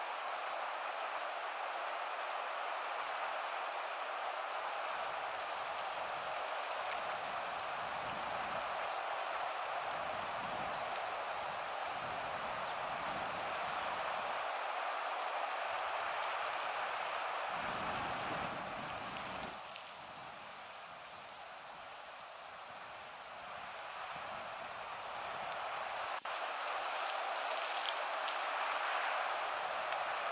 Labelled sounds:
Western Spindalis (Spindalis zena)
- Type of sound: call